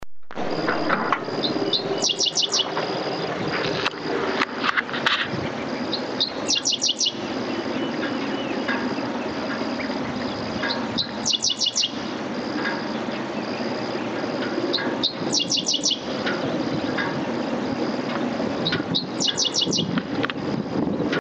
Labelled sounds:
Dickcissel (Spiza americana)
- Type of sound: song
- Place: Forth Hood, Texas, United States
- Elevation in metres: 280
- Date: 2010-05-15 12:00